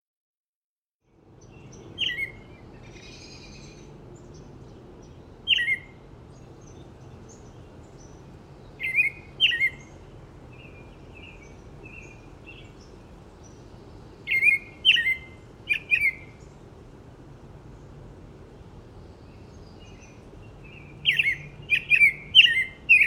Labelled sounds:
American Robin (Turdus migratorius)
- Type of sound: song
- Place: Prince George, Fraser-Fort George, British Columbia, Canada
- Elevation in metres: 600
- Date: 2018-07-07 19:00
- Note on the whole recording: Bird calling from a perch in an aspen roadside beside a stream